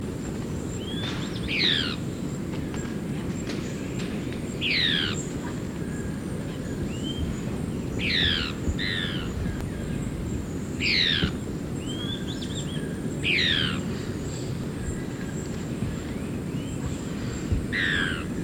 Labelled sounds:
White-cheeked Antbird (Gymnopithys leucaspis)
- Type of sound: call
- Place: La Selva lodge, Napo, Ecuador
- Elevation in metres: 200
- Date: 1992-12-25
- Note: ID certainty 100%. (Archiv. tape 33 side A track 34 seq. A)